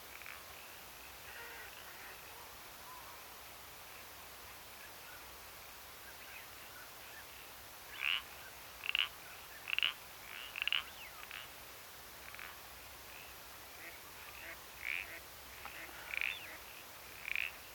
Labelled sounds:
Iberian parsley frog (Pelodytes ibericus)
- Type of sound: advertisement call